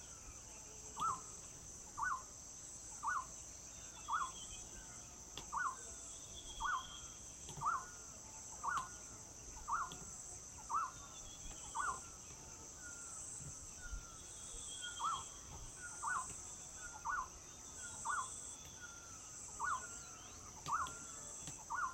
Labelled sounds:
Golden-throated Barbet (Psilopogon franklinii)
- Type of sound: call